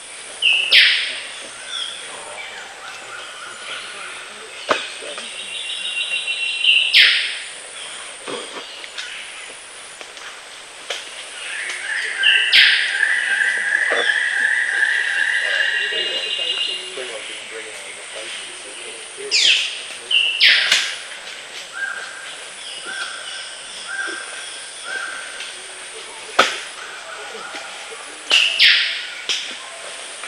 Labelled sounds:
Black-sided Robin (Poecilodryas hypoleuca)
- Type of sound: call